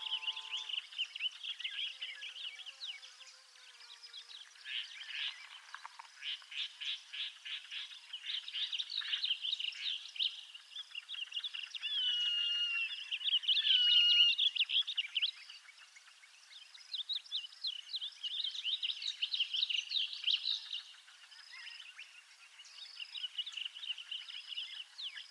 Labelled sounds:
Swainson's Hawk (Buteo swainsoni)
- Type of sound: call